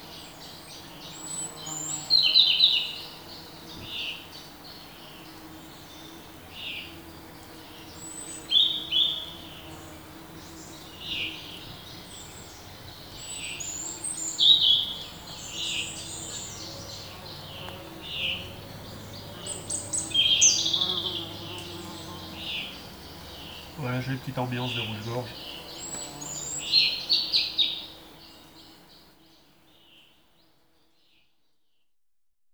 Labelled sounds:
European Robin (Erithacus rubecula)
- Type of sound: song